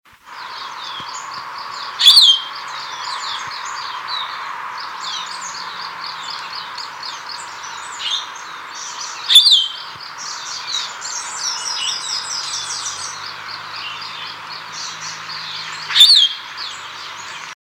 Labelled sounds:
Sombre Greenbul (Andropadus importunus)
- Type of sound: song
- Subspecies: importunus
- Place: Kirstenbosch Botanical Gardens, Cape Town, Western Cape, South Africa
- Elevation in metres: 10
- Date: 2009-07-19